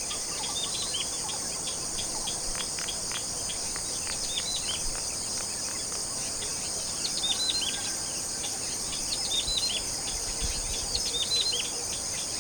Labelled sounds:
Slaty-breasted Rail (Lewinia striata)
- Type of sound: song